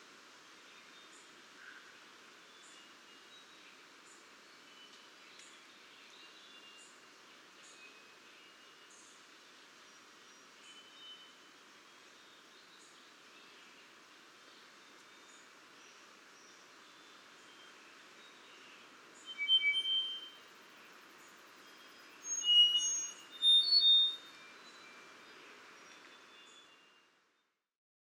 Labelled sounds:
Black-faced Solitaire (Myadestes melanops)
- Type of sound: song